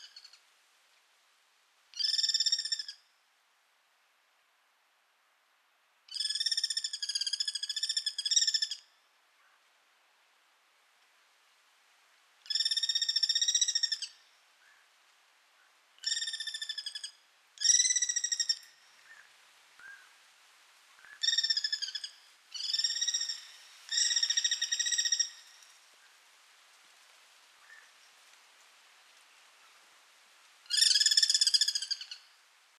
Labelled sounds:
Guira Cuckoo (Guira guira)
- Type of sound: call